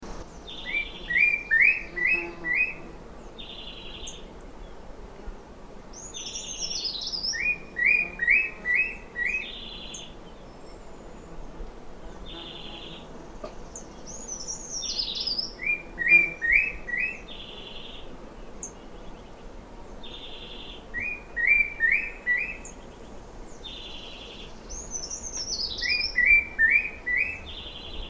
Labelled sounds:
Spotted Laughingthrush (Ianthocincla ocellata)
- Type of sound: song
- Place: Bhulkan Chamoli, India
- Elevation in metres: 2800
- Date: 2016-04-09 11:00